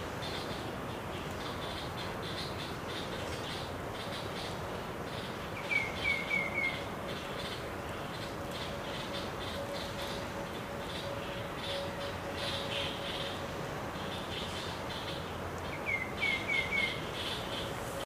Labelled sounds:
Rufous-capped Babbler (Cyanoderma ruficeps)
- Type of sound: song